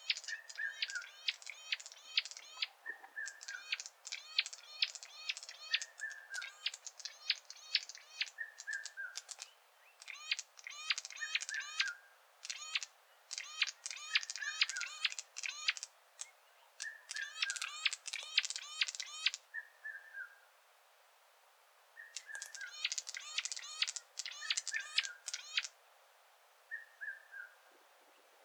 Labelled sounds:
Green-backed Camaroptera (Camaroptera brachyura)
- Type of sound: call